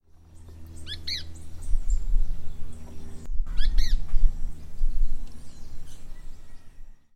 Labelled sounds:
Pale-breasted Spinetail (Synallaxis albescens)
- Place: Pereira, Risaralda, Colombia
- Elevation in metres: 1300
- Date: 2022-12-06 10:00